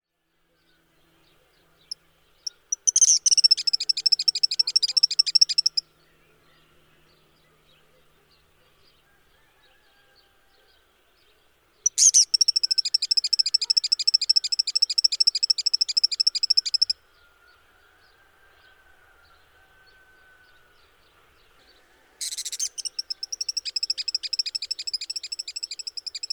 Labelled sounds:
Plain-mantled Tit-Spinetail (Leptasthenura aegithaloides)
- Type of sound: song
- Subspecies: pallida
- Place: El Bolsón, Bariloche, Río Negro, Argentina
- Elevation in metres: 360
- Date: 2019-01-23 05:30
- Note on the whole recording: BLL510-01